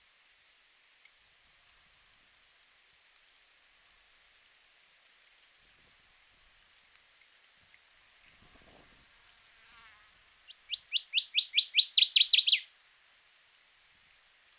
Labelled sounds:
Northern Waterthrush (Parkesia noveboracensis)
- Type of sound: song